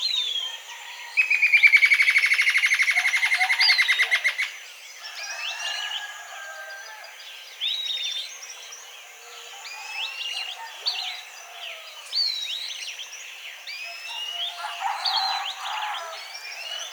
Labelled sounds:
Straight-billed Woodcreeper (Dendroplex picus)
- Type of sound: song
- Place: Mana Dulce, Cundinamarca, Colombia
- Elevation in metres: 380
- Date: 2020-03-06 05:45